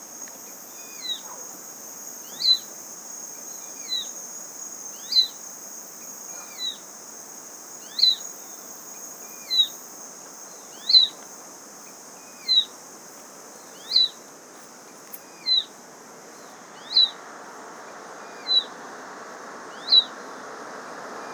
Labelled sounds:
Maranon Spinetail (Synallaxis maranonica)
- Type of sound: song
- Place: Cajaruro (near Jamalca), Utcubamba Province, Amazonas, Peru
- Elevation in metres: 500
- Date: 2022-11-17 14:00
- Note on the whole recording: Same birds as in XC763512 and XC763511